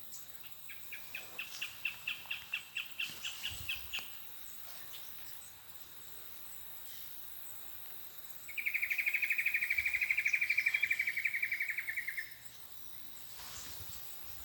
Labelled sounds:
Lewin's Honeyeater (Meliphaga lewinii)
- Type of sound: song
- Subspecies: lewinii
- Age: adult
- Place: Broughton Vale, City of Shoalhaven, New South Wales, Australia
- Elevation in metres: 150
- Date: 2023-03-11 16:07